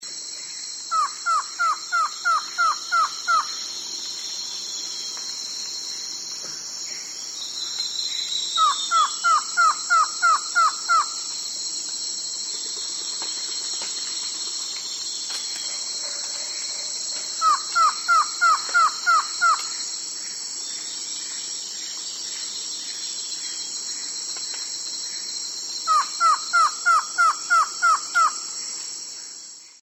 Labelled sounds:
White-shouldered Antshrike (Thamnophilus aethiops)
- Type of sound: song
- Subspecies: punctuliger
- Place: Parque Nacional da Amazônia, Brazil
- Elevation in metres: 50
- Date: 2000-11-24 06:42